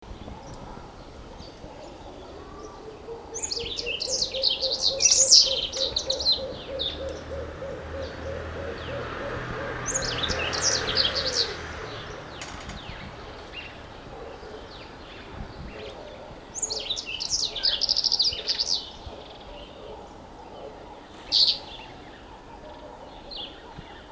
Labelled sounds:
Yellow Canary (Crithagra flaviventris)
- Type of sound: song
- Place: Fleurdal, Bloemfontein, Free State, South Africa
- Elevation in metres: 1400
- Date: 2020-08-21 16:00